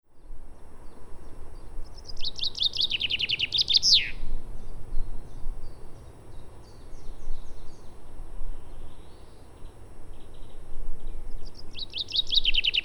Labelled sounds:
Common Chaffinch (Fringilla coelebs)
- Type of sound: song
- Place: Linå Vesterskov, Laven, Silkeborg Municipality, Central Denmark Region, Denmark
- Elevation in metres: 60
- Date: 2009-04-09 09:30